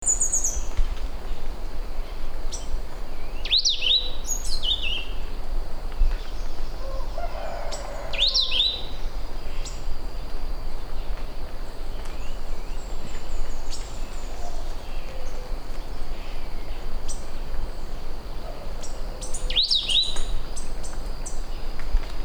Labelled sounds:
Lesser Greenlet (Pachysylvia decurtata)
- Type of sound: song
- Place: Mindo area, Ecuador
- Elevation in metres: 1800
- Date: 2020-08-23 06:27